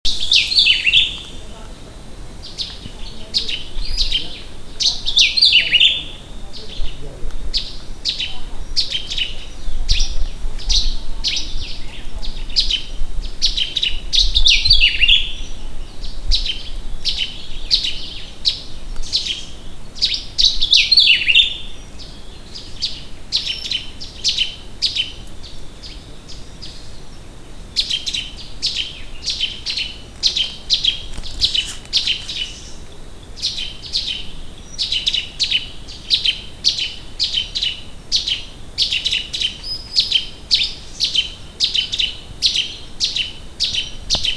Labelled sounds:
Russet-capped Tesia (Tesia everetti)
- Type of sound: song
- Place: Wae Rebo, Indonesia
- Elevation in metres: 800
- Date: 2012-06-29